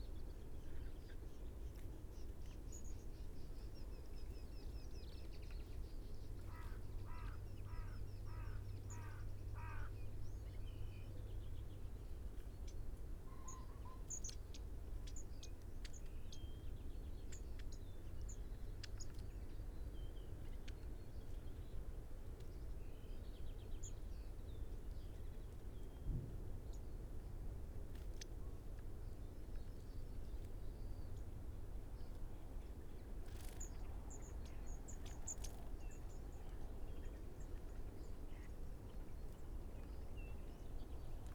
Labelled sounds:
Long-tailed Tit (Aegithalos caudatus)
- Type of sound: call
- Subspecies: rosaceus
- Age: adult
- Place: Ryedale District (near West Lutton), North Yorkshire, England, United Kingdom
- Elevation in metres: 100
- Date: 2021-04-06 06:55
- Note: Long-tailed tit call ... dpa 4060s in parabolic to MixPre3 ... not edited ... background noise ... recorded close to nest site